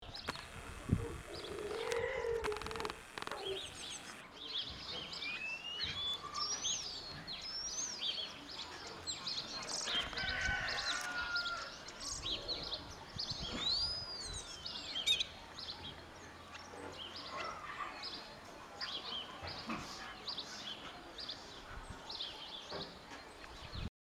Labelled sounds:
Common Starling (Sturnus vulgaris)
- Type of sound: song
- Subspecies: vulgaris
- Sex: male
- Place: Toky, Pidvolochys'kyi district, Ternopil's'ka oblast, Ukraine
- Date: 2017-03-05 08:42